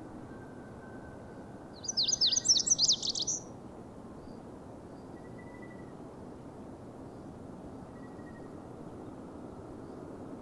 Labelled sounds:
Lazuli Bunting (Passerina amoena)
- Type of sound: song